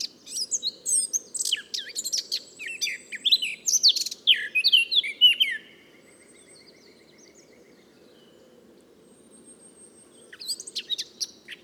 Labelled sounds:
Eurasian Blackcap (Sylvia atricapilla)
- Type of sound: song